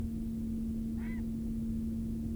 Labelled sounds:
Grey Heron (Ardea cinerea)
- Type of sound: nocturnal flight call
- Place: Arrondissement de Carpentras (near Bédoin), Vaucluse, Provence-Alpes-Côte d'Azur, France
- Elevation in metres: 340
- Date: 2022-03-01 22:00